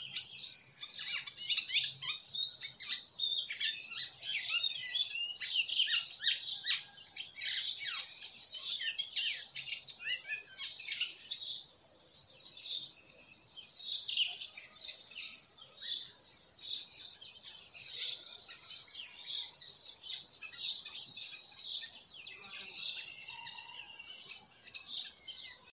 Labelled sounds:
Icterine Warbler (Hippolais icterina)
- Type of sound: song